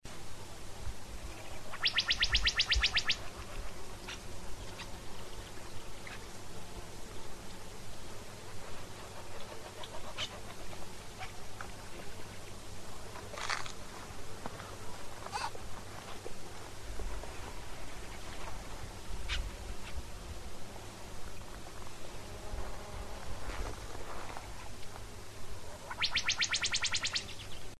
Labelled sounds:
Tit-like Dacnis (Xenodacnis parina)
- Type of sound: call, song
- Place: near Santa Rosa, Maranon valley, Peru
- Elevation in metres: 3600
- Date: 2006-06-28 08:00